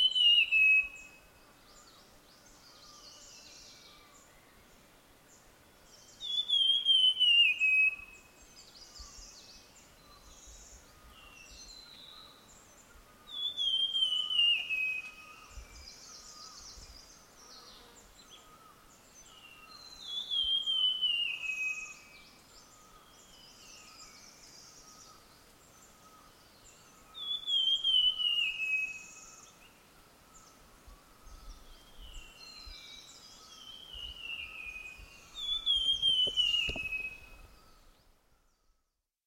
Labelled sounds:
Grey Sibia (Heterophasia gracilis)
- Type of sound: song